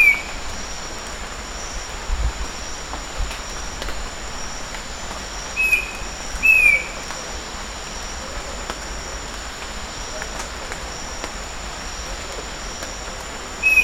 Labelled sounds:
Chestnut-backed Antbird (Poliocrania exsul)
- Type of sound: song